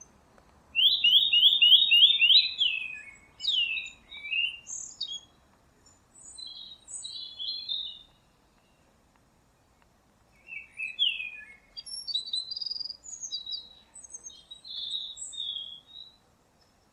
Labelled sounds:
Eurasian Nuthatch (Sitta europaea)
- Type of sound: song
- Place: Parque do Bom Jesus (near Braga), Braga, Braga, Portugal
- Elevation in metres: 400
- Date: 2023-03-24 15:37